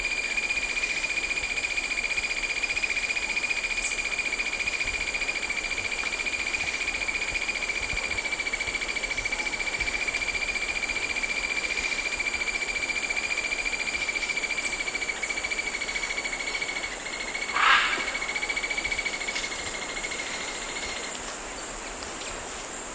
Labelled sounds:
Chestnut-winged Hookbill (Ancistrops strigilatus)